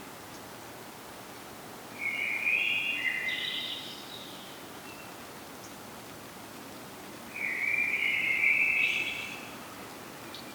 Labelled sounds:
Common Blackbird (Turdus merula)
- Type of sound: song